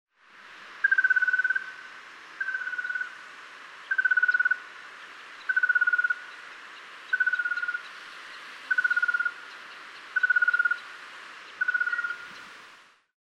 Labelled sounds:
Yellow-fronted Tinkerbird (Pogoniulus chrysoconus)
- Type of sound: call
- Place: Mutinondo Wilderness area, Northern Province, Zambia
- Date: 2016-09-12 16:30